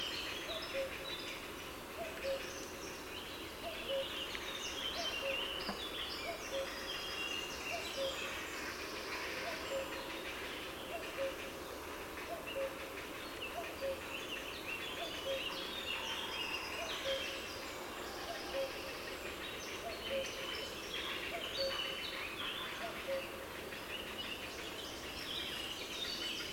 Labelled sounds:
Common Cuckoo (Cuculus canorus)
- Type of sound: song
- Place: Vourey (Isere), France
- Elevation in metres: 185
- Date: 2006-03-05 09:00